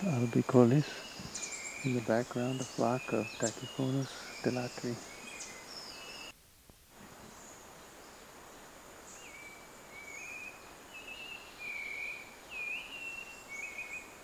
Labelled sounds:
Pale-vented Thrush (Turdus obsoletus)
- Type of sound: song